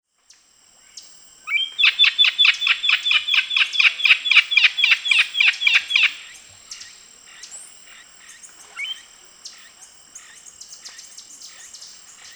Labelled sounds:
Red-fan Parrot (Deroptyus accipitrinus)
- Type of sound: call
- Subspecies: fuscifrons
- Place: Cristalino Jungle Lodge, MT, Brazil
- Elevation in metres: 200
- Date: 2011-09-10 10:00
- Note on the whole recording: Natural vocalization. Recorded atop canopy tower